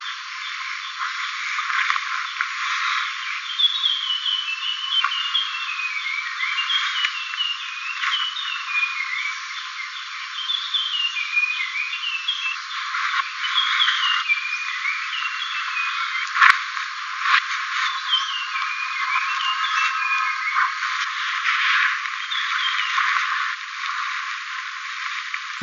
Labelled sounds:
Puff-throated Babbler (Pellorneum ruficeps)
- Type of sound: song
- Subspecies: deignani
- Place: Lao Cai, Vietnam
- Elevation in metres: 160
- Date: 2009-04-08 05:00